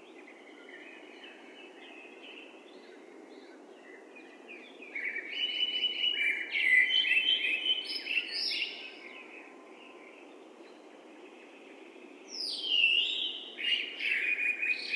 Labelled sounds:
Chinese Blackbird (Turdus mandarinus)
- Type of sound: dawn song